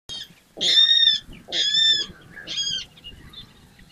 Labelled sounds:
Water Rail (Rallus aquaticus)
- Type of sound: call
- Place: Oder-Spree (Wulfersdorfer Teich), Brandenburg, Germany
- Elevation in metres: 40
- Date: 2016-04-23 08:25